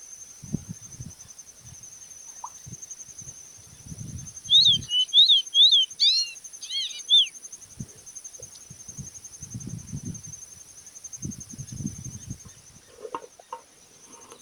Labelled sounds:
Ibera Seedeater (Sporophila digiacomoi)
- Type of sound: song